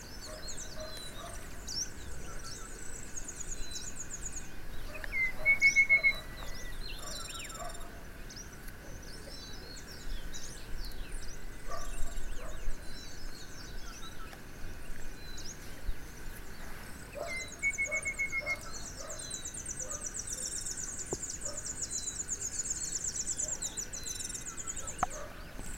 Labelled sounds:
Sichuan Leaf Warbler (Phylloscopus forresti)
- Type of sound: call